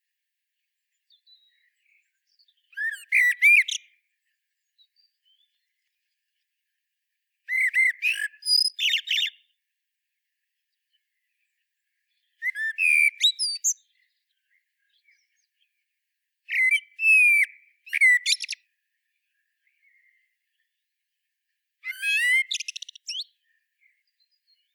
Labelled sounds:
Common Blackbird (Turdus merula)
- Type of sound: song